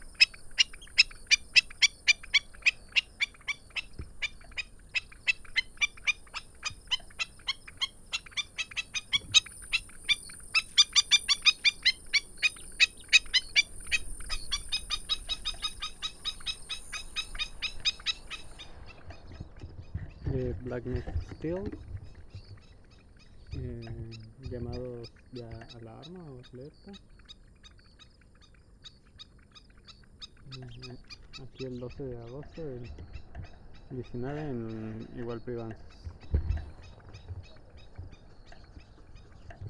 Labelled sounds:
Black-necked Stilt (Himantopus mexicanus)